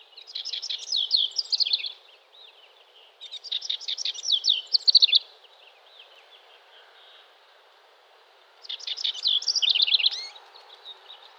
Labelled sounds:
House Wren (Troglodytes aedon)
- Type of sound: song